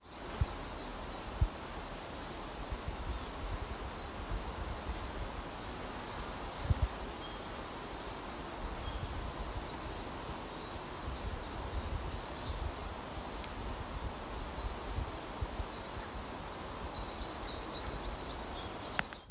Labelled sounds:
Common Firecrest (Regulus ignicapilla)
- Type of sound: song
- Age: adult
- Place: New Forest, Hampshire, United Kingdom
- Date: 2021-06-29 14:30
- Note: Mixed woodland habitat with conifers nearby. The bird was concealed in vegetation. The recording is presented without modification, excepting the addition of a fade-in